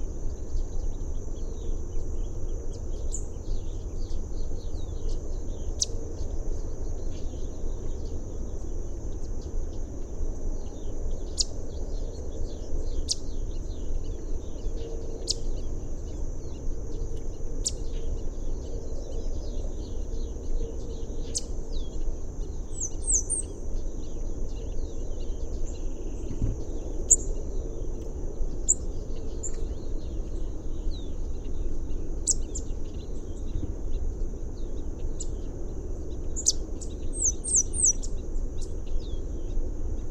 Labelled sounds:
American Yellow Warbler (Setophaga aestiva)